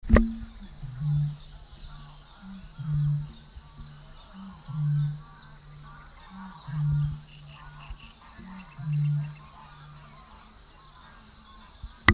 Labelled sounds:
Eurasian Bittern (Botaurus stellaris)
- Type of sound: song
- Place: Gmina Milicz (near Stawno), milicki, Województwo dolnośląskie, Poland
- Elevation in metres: 110
- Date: 2016-04-30 07:30